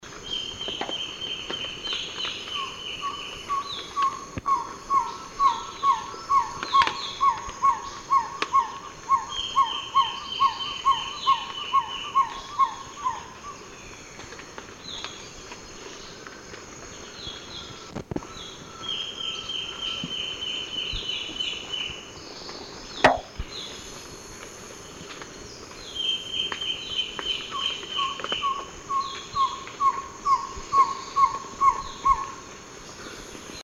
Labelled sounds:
Choco Trogon (Trogon comptus)
- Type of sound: song
- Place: Esmeraldas: 18.5 road km NNW Alto Tambo, Ecuador
- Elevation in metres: 450
- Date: 1992-02-14